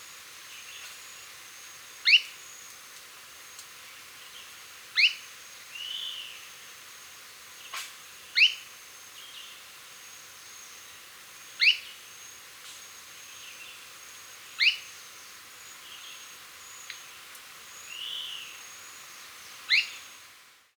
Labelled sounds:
Stripe-necked Tody-Tyrant (Hemitriccus striaticollis)
- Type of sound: song